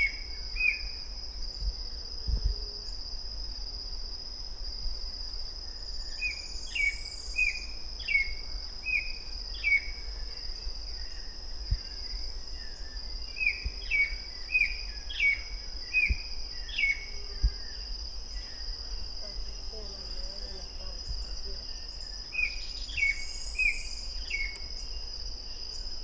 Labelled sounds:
Red-crowned Ant Tanager (Habia rubica)
- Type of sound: song